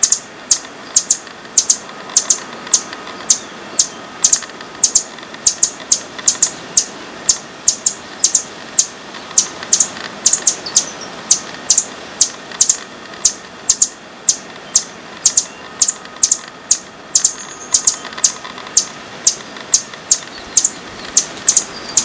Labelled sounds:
Red Fody (Foudia madagascariensis)
- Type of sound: alarm call